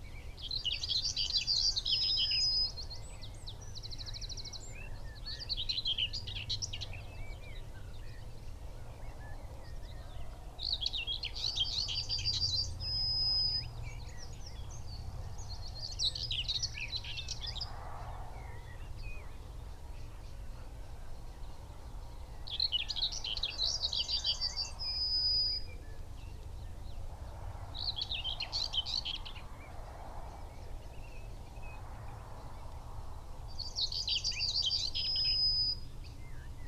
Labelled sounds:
Common Chiffchaff (Phylloscopus collybita)